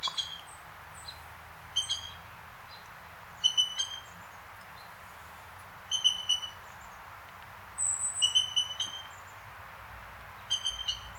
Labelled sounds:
Virginia Rail (Rallus limicola)
- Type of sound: call
- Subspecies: limicola
- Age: adult
- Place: Swan Lake, Victoria, Vancouver Island, BC, Canada
- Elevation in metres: 10
- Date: 2021-11-12 11:30
- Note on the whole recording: Vocalizations from single individual in dense wet grasslands, close to flooded lake areas